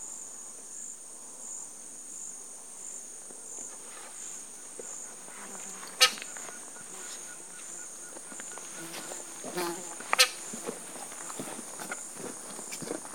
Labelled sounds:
Azure-naped Jay (Cyanocorax heilprini)
- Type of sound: call